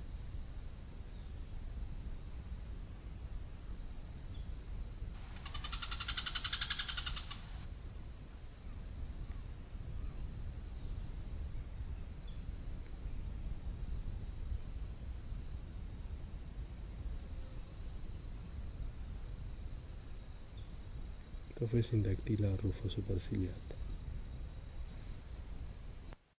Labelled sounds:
Buff-browed Foliage-gleaner (Syndactyla rufosuperciliata)